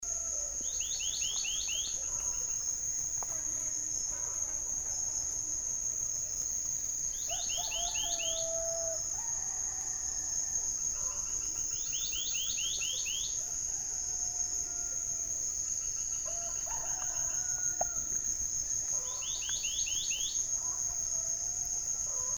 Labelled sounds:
Pale-blue Monarch (Hypothymis puella)
- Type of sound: call
- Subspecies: blasii
- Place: Kokolomboi village, Peleng, Indonesia
- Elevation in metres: 600
- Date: 2011-06-28 05:30